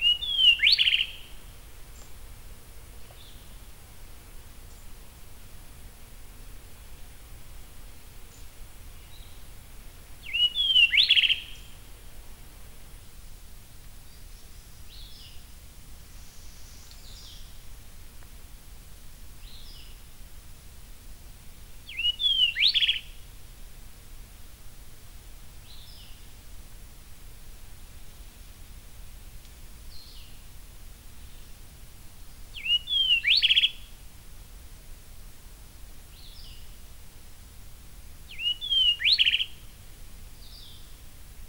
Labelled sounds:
Rufous-breasted Wren (Pheugopedius rutilus)
- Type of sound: song